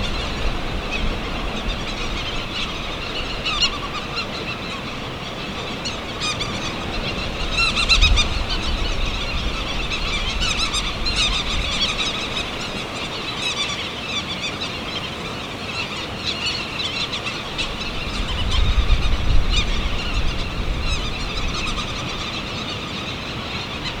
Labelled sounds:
Providence Petrel (Pterodroma solandri)
- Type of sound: flight call